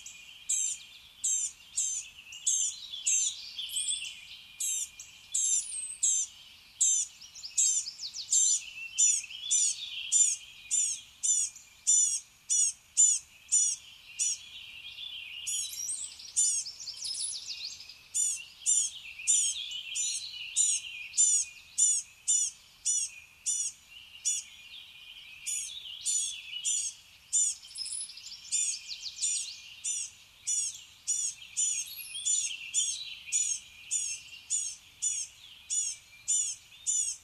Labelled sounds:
Blue-grey Gnatcatcher (Polioptila caerulea)
- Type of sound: song